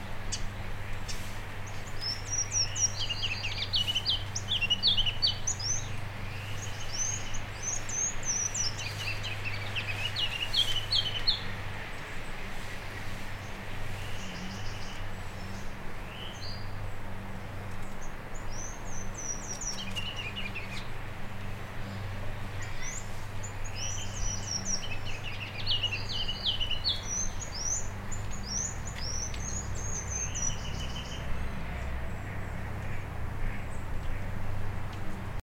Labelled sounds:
Ruby-crowned Kinglet (Corthylio calendula)
- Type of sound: song